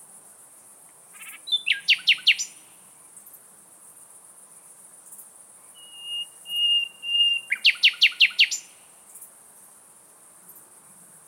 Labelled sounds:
Common Nightingale (Luscinia megarhynchos)
- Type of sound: song